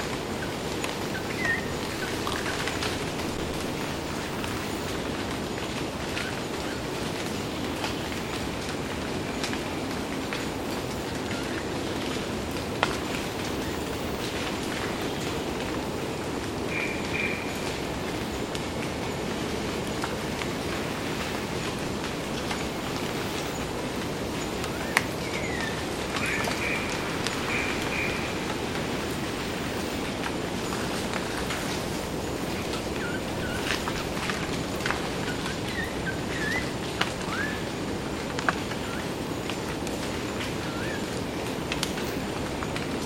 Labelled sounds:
Greater Racket-tailed Drongo (Dicrurus paradiseus)
- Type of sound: call